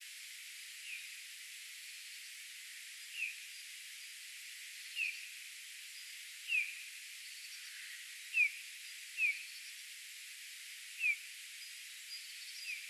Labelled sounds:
Eurasian Bullfinch (Pyrrhula pyrrhula)
- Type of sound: call
- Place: Siebentischwald, Augsburg, Bavarian Swabia, Bavaria, Germany
- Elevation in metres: 500
- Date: 2015-02-20 08:30